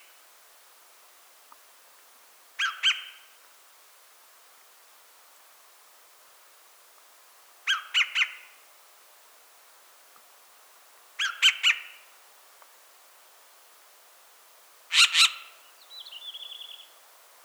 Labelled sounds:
Siberian Jay (Perisoreus infaustus)
- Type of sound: call